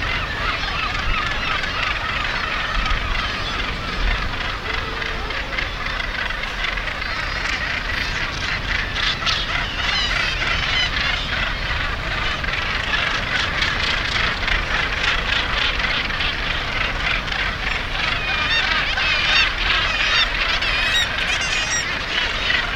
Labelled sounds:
Northern Gannet (Morus bassanus)